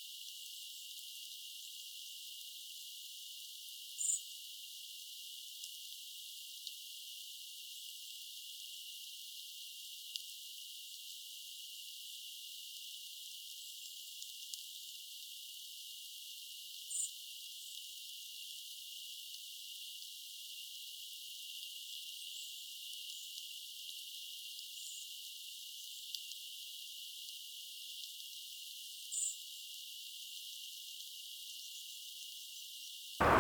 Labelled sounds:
Common Blackbird (Turdus merula)
- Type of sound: flight call